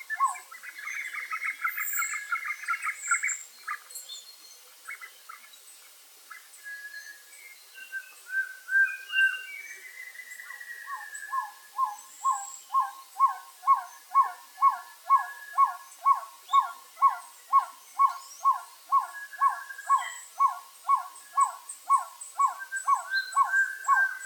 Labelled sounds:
Black-tailed Trogon (Trogon melanurus)
- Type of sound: song